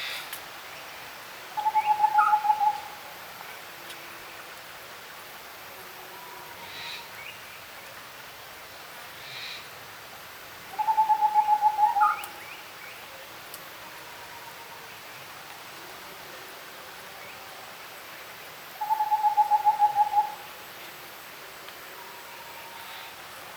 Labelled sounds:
Indian Scimitar Babbler (Pomatorhinus horsfieldii)
- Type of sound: call